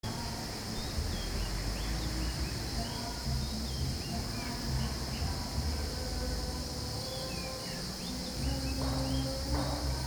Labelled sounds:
Philippine Magpie-Robin (Copsychus mindanensis)
- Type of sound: call
- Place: Puerto Galera, Oriental Mindoro, MIMAROPA, Philippines
- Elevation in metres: 340
- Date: 2016-10-12 08:00